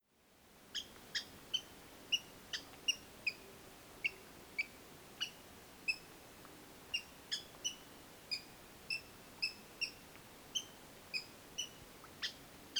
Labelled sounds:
Water Rail (Rallus aquaticus)
- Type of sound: call
- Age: adult
- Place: Gmina Wyry (near Tychy), Powiat mikołowski, śląskie, Poland
- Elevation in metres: 260
- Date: 2020-08-27 18:27
- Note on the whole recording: The same bird as XC585107. Small fish ponds in the forest, MKE 600, ZOOM H1n